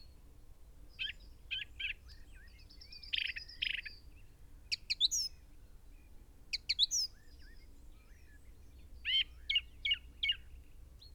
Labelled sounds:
Song Thrush (Turdus philomelos)
- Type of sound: song